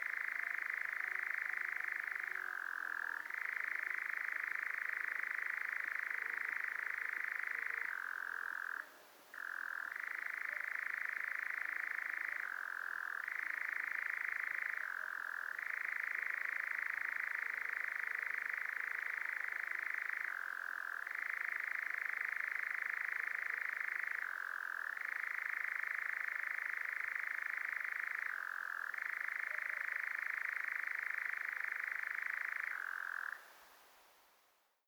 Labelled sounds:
European Nightjar (Caprimulgus europaeus)
- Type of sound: song